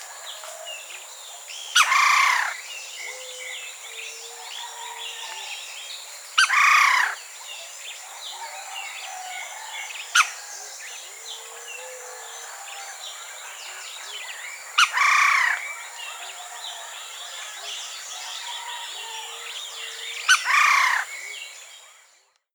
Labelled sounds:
Lineated Woodpecker (Dryocopus lineatus)
- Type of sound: call
- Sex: male
- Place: Mana Dulce, Cundinamarca, Colombia
- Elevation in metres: 380
- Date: 2020-03-30 07:30